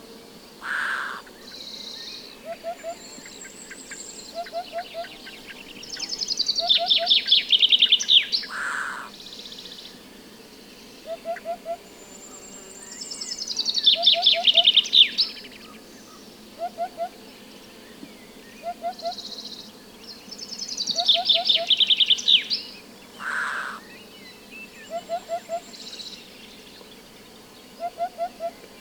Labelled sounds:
Eurasian Hoopoe (Upupa epops)
- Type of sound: call, song
- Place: Arboussols, Pyrénées-Orientales, Occitanie, France
- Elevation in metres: 600
- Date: 2017-05-26 08:11